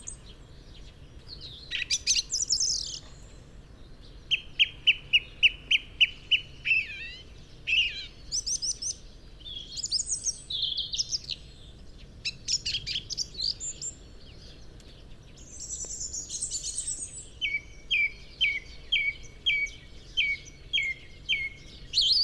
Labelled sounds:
Song Thrush (Turdus philomelos)
- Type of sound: song
- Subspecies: clarkei
- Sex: male
- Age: adult
- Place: Ryedale District (near Helperthorpe), North Yorkshire, England, United Kingdom
- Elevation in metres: 80
- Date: 2021-02-21 07:12